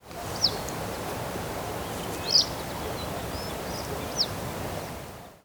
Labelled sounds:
Western Yellow Wagtail (Motacilla flava)
- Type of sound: call
- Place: Cabanas de Tavira (near Cabanas), Tavira, Faro, Portugal
- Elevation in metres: 0
- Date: 2020-04-22 19:55